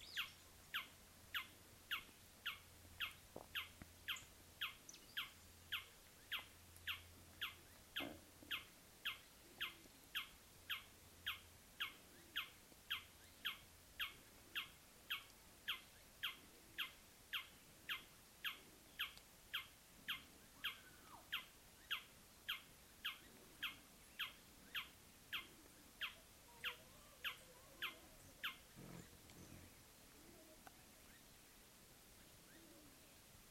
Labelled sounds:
Ampay Tapaculo (Scytalopus whitneyi)
- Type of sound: song